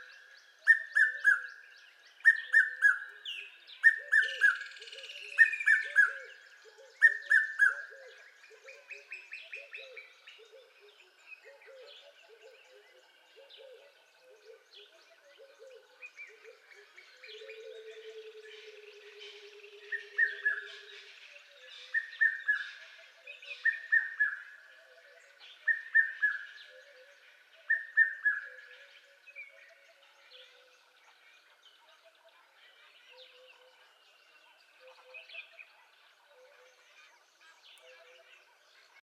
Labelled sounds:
Red-chested Cuckoo (Cuculus solitarius)
- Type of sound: song